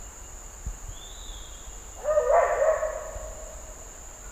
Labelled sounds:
Sao Tome Grosbeak (Crithagra concolor)
- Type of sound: call
- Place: Monte Carmo, Sao Tome
- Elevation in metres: 130
- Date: 2016-08-12 16:00